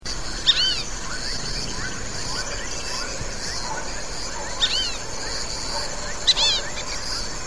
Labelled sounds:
Fulvous Whistling Duck (Dendrocygna bicolor)
- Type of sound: flight call
- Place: Guus Knijnenburg's Farm, Santa Cruz, Bolivia
- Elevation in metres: 275
- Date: 1994-02-19 19:25
- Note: Almost dark. Moonlight. Some engine noise